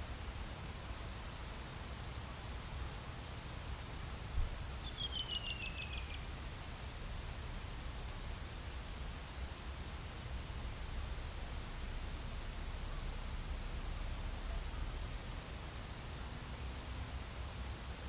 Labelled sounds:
Redwing (Turdus iliacus)